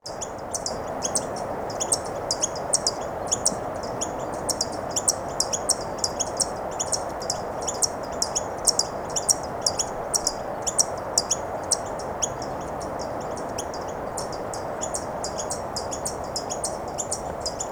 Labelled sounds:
Mexican Violetear (Colibri thalassinus)
- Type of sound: song
- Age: adult
- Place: Localidad Cuarto Dínamo, Mexico
- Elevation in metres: 3100
- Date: 2024-02-11 08:30